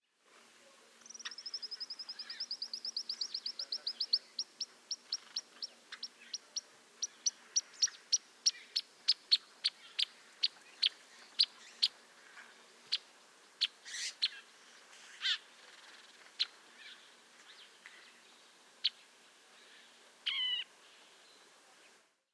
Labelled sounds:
Western Rock Nuthatch (Sitta neumayer)
- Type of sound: call
- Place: Siyazan, Azerbaijan
- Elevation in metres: 400
- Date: 2017-10-25 17:00